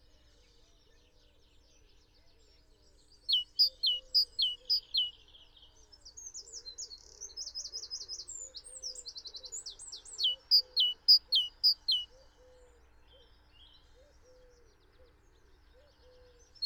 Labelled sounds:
Great Tit (Parus major)
- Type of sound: song